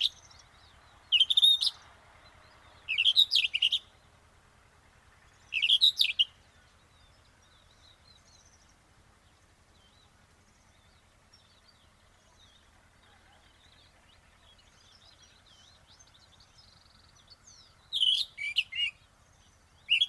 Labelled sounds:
Rufous-tailed Scrub Robin (Cercotrichas galactotes)
- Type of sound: song